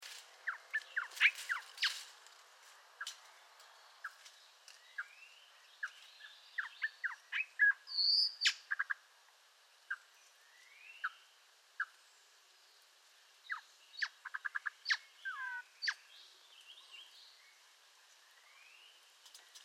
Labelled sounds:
Blue Mockingbird (Melanotis caerulescens)
- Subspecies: caerulescens